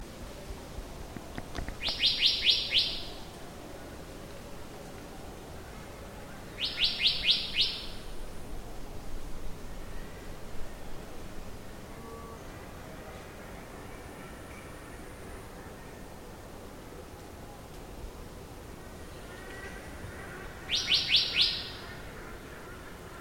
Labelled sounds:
Fraser's Rufous Thrush (Stizorhina fraseri)
- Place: Mawokota (near Mpambire), Mpigi, Central Region, Uganda
- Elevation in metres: 1200
- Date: 2014-12-07 10:00